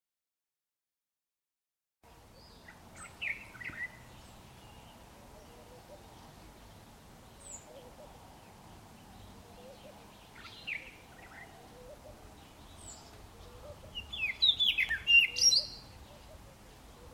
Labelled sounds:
Cape Rock Thrush (Monticola rupestris)
- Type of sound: song
- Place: Grahamstown, Western District, Eastern Cape, South Africa
- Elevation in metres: 600
- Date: 2016-06-30 07:30
- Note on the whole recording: A male Cape Rock-thrush seen singing from an overhead powerline in a suburban area in the early morning in mid winter